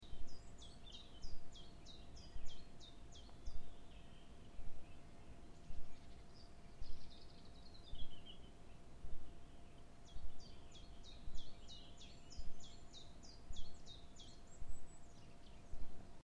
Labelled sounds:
Common Chiffchaff (Phylloscopus collybita)
- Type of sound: song
- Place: Bakkejord, Tromsø, Norway
- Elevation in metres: 100
- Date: 2008-05-13 06:00